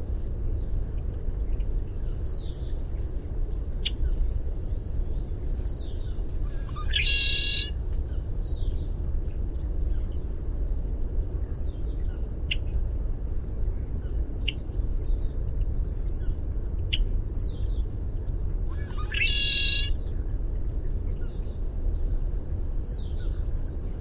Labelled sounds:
Red-winged Blackbird (Agelaius phoeniceus)